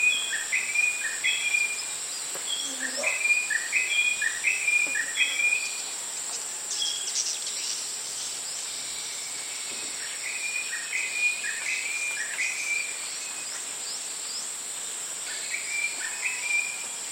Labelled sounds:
Rufous-tailed Tailorbird (Orthotomus sericeus)
- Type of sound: call
- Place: Sepilok Forest Edge Resort, Sepilok, Sabah, Borneo, Malaysia
- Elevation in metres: 20
- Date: 2013-08-18 13:00